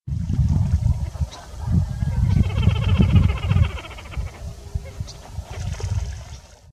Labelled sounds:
Pied-billed Grebe (Podilymbus podiceps)
- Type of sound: song
- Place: Cainsa, Departamento de Artigas, Uruguay
- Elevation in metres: 60
- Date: 2020-08-15 15:00